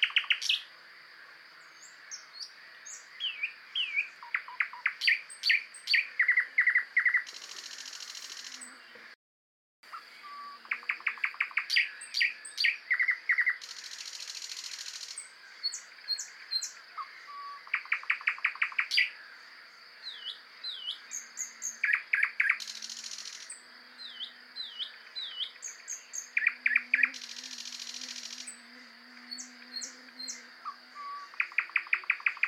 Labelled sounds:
Thrush Nightingale (Luscinia luscinia)
- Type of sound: song